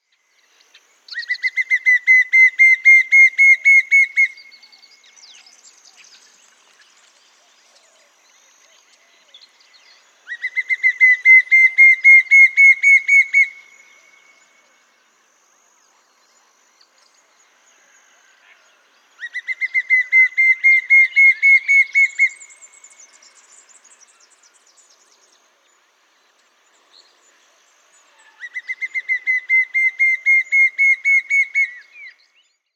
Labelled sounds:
Pallid Cuckoo (Cacomantis pallidus)
- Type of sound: song
- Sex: male
- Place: Pitt Town Lagoon, New South Wales, Australia
- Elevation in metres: 0
- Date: 2017-10-11 09:00